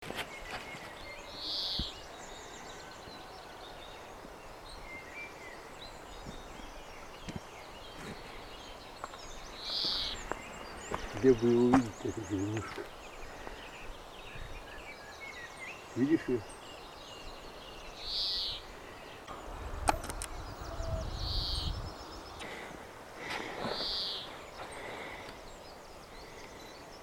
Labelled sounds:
European Greenfinch (Chloris chloris)
- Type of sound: call, song
- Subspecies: bilkevitchi
- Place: Sym, Astara, Azerbaijan
- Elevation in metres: 500
- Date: 2019-04-17 08:30